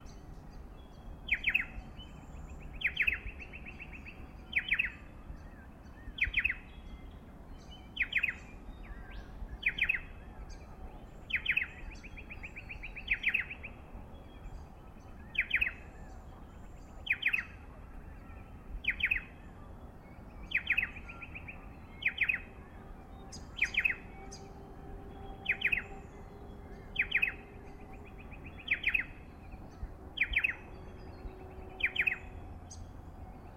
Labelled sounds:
Striated Pardalote (Pardalotus striatus)
- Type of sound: song
- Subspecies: melanocephalus
- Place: Moggill State Forest, Australia
- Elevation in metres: 200
- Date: 2011-08-04